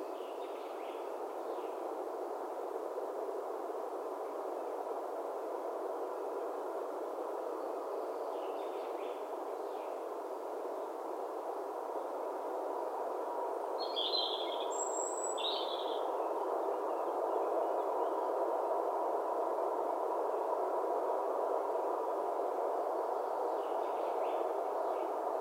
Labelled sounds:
European Robin (Erithacus rubecula)
- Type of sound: song